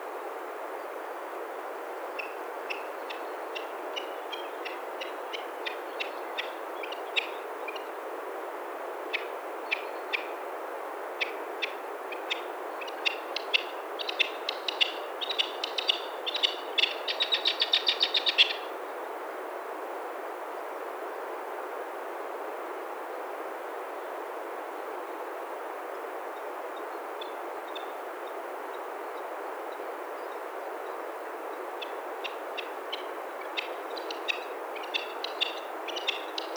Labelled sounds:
Rock Partridge (Alectoris graeca)
- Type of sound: song
- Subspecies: saxatilis
- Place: Melchsee Frutt, Tannalp (near Kerns), Obwalden, Obwalden, Switzerland
- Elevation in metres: 2000
- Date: 2023-05-31 11:30